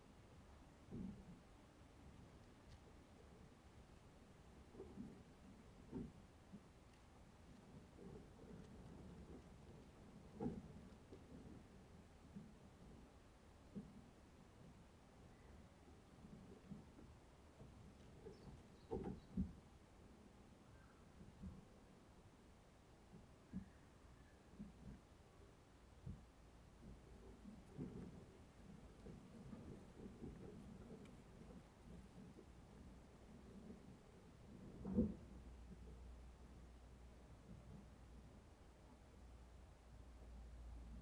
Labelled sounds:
Carrion Crow (Corvus corone)
- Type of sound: call